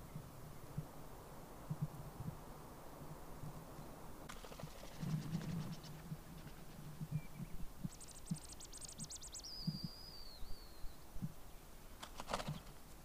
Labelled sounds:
Caucasian Grouse (Lyrurus mlokosiewiczi)